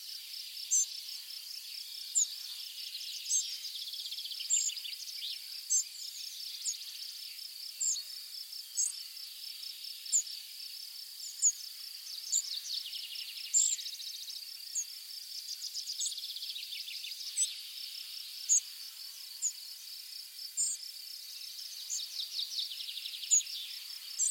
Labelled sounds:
Spotted Flycatcher (Muscicapa striata)